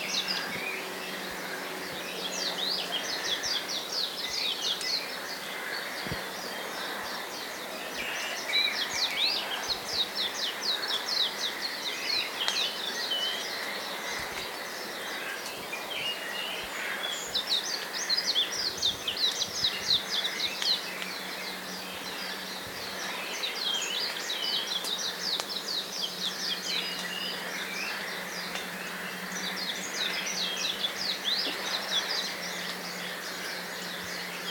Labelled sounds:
Warbling White-eye (Zosterops japonicus)
- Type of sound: song